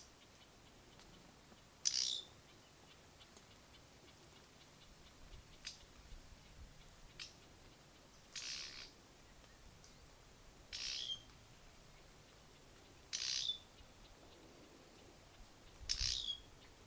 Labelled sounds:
Blyth's Reed Warbler (Acrocephalus dumetorum)
- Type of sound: alarm call